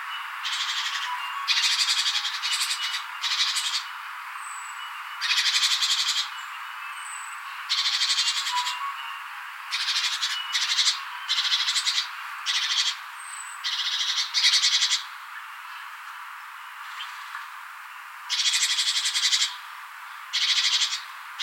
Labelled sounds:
Great Tit (Parus major)
- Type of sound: alarm call